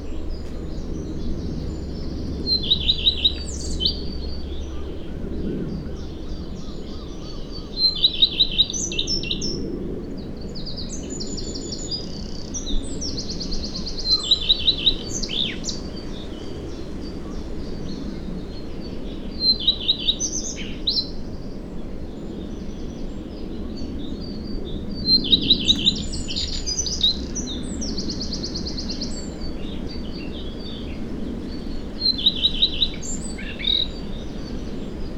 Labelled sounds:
Common Redstart (Phoenicurus phoenicurus)
- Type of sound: song